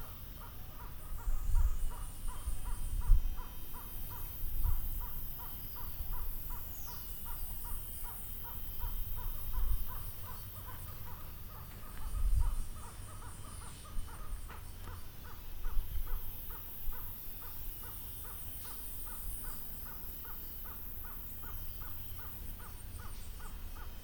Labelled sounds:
Slaty-tailed Trogon (Trogon massena)
- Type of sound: song